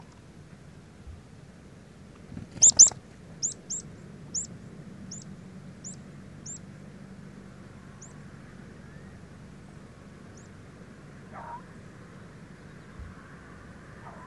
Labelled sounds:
European Rock Pipit (Anthus petrosus)
- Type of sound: flight call
- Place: Barleycove, County Cork, Ireland
- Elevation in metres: 0
- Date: 2022-11-03 08:00